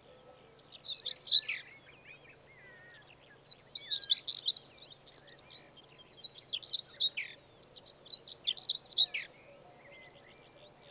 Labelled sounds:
European Stonechat (Saxicola rubicola)
- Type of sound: song